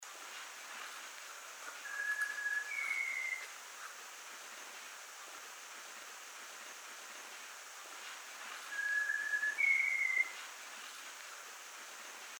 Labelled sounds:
Eastern Bearded Greenbul (Criniger chloronotus)
- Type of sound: song
- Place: Kirimia, Semuliki National Park, Bundibugyo, Western Region, Uganda
- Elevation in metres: 700
- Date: 2015-03-07 11:00